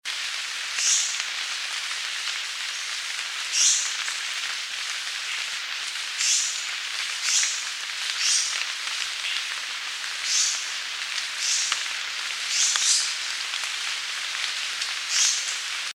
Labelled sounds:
Black-cheeked Gnateater (Conopophaga melanops)
- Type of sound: call
- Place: Reserva Biológica de Pedra Talhada, Quebrangulo, Alagoas, Brazil
- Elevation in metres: 600
- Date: 2014-07-18 9:30
- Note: DCB 705-16A